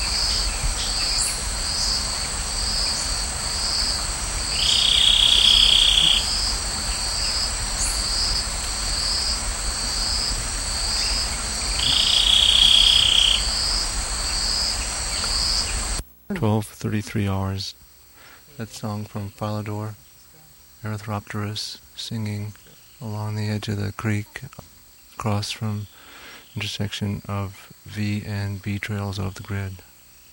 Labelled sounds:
Chestnut-winged Foliage-gleaner (Dendroma erythroptera)
- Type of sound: song